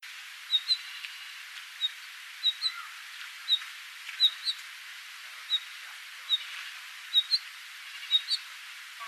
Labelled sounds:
Blue Rock Thrush (Monticola solitarius)
- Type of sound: call
- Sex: male
- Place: Wakan, Ad Dakhiliyah Governorate, Oman
- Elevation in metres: 1400
- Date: 2019-12-05 15:30